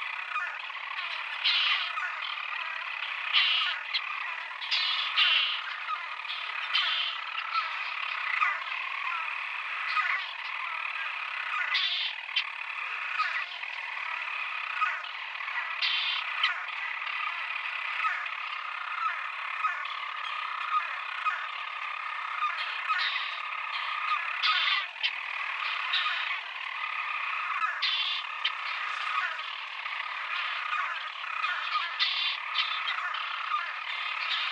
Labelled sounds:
European Storm Petrel (Hydrobates pelagicus)